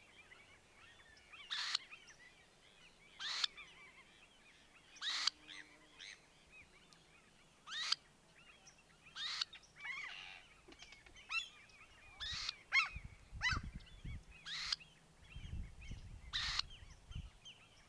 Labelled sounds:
Red-necked Phalarope (Phalaropus lobatus)
- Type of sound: alarm call